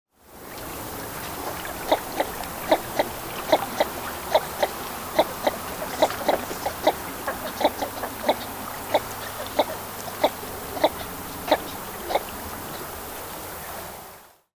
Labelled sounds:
Northern Shoveler (Spatula clypeata)
- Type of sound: call
- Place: Otay Lakes, San Diego Co., California, United States
- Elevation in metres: 140
- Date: 2018-10-31 16:28